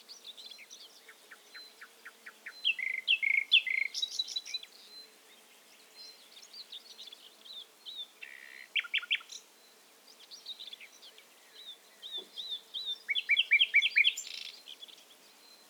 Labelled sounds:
Common Nightingale (Luscinia megarhynchos)
- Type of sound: song